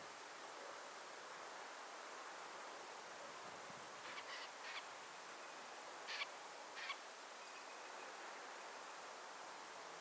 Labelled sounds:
Common Snipe (Gallinago gallinago)
- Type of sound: nocturnal flight call
- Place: Pinneberg (near Helgoland), Schleswig-Holstein, Germany
- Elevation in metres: 0
- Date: 2022-10-31 05:36